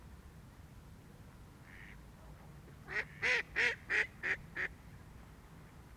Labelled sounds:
Mallard (Anas platyrhynchos)
- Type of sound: call
- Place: Gmina Rydzyna (near Dąbcze), leszczyński, wielkopolskie, Poland
- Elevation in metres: 90
- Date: 2019-08-26 21:17
- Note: Nocturnal at smalll shallow water resevoir close to small city